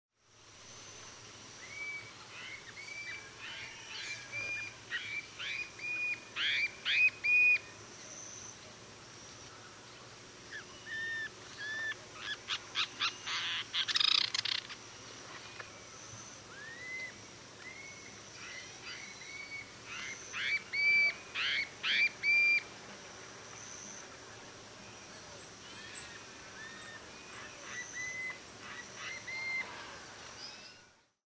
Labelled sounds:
Bronzy Jacamar (Galbula leucogastra)